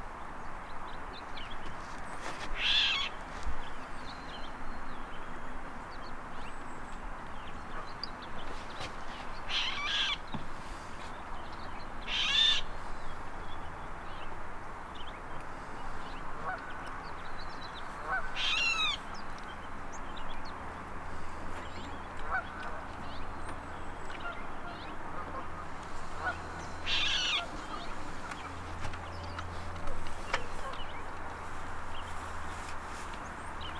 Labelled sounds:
Virginia Rail (Rallus limicola)
- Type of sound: call